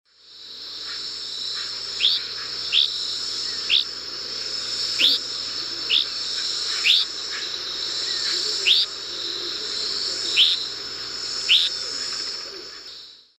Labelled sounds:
White-winged Swallow (Tachycineta albiventer)
- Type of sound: call
- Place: Sucumbíos: 'La Selva Jungle Lodge', n bank Río Napo, Ecuador
- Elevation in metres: 220